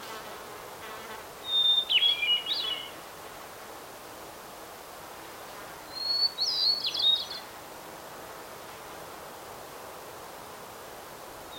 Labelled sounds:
Hermit Thrush (Catharus guttatus)
- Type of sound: song